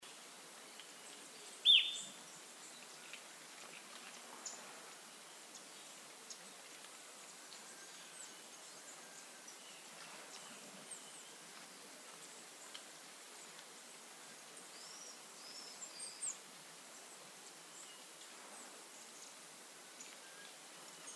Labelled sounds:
Pale-edged Flycatcher (Myiarchus cephalotes)
- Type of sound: call
- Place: Reserva Rio Blanco, Aguas de Manizales, Manizales, Colombia
- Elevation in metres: 2600
- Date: 2017-02-03 17:25